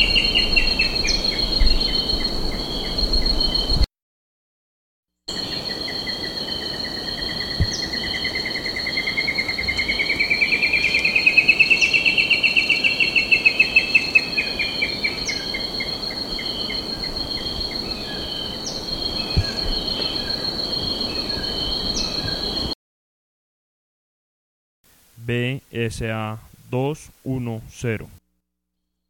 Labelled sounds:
Tyrannine Woodcreeper (Dendrocincla tyrannina)